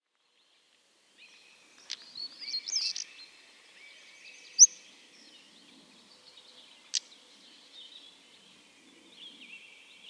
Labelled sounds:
European Stonechat (Saxicola rubicola)
- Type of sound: call, song
- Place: Hoenderloo, Apeldoorn, Gelderland, Netherlands
- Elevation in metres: 40
- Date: 2021-05-14 20:42